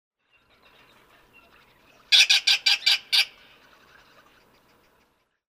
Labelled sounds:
Least Bittern (Ixobrychus exilis)
- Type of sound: call
- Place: north end of Garst Rd, Calipatria, Imperial County, California, United States
- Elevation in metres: -70
- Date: 2018-01-30 12:13